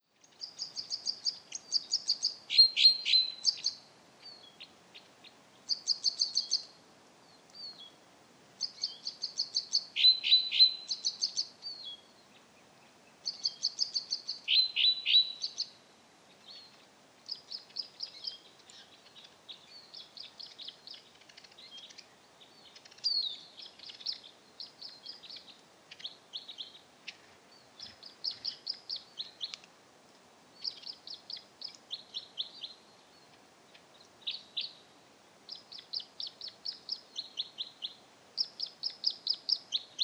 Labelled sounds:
Red Crossbill (Loxia curvirostra)
- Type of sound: flight call, song
- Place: Degersjön, Umeå Municipality, Västerbottens län, Sweden
- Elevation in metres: 50
- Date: 2022-03-31 14:00